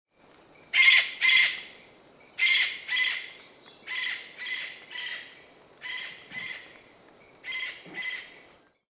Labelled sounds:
Eclectus Parrot (Eclectus roratus)
- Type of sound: call
- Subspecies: solomonensis
- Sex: male
- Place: Near Tohei, Kunua District, Autonomous Region of Bougainville, Papua New Guinea
- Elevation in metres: 200
- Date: 2019-10-18 08:30